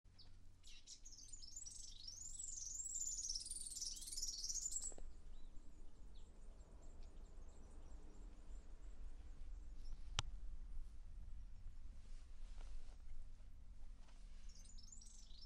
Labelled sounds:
Citrine Warbler (Myiothlypis luteoviridis)
- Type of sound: song
- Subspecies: euophrys
- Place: Sacramento Alto, La Paz, BO, Bolivia
- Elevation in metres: 2500
- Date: 2016-09-16 10:30